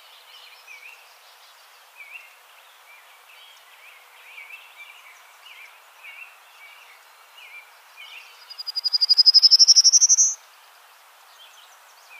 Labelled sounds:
Prairie Warbler (Setophaga discolor)
- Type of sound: song